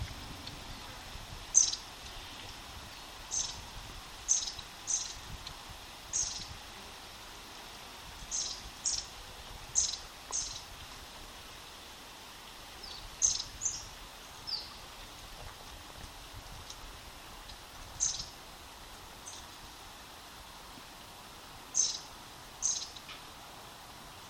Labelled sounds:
Long-tailed Tit (Aegithalos caudatus)
- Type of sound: call
- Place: Outeiro Seco (near Chaves), Chaves, Vila Real, Portugal
- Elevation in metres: 360
- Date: 2017-08-16 11:00